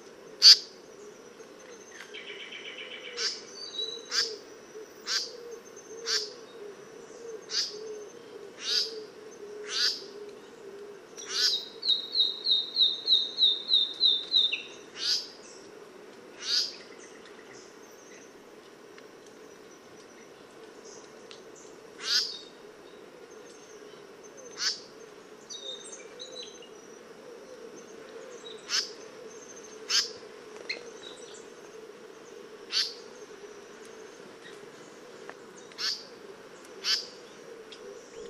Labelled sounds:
Melanesian Flycatcher (Myiagra caledonica)
- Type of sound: call